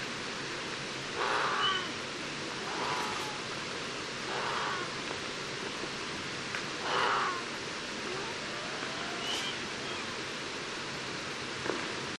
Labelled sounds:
New Caledonian Crow (Corvus moneduloides)
- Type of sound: call